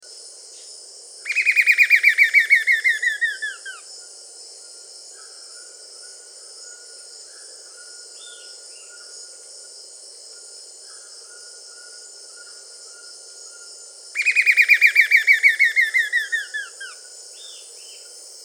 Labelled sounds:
Amazonian Barred Woodcreeper (Dendrocolaptes certhia)
- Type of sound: song
- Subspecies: concolor
- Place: Cristalino Jungle Lodge, MT, Brazil
- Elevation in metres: 250
- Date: 2009-08-15 18:00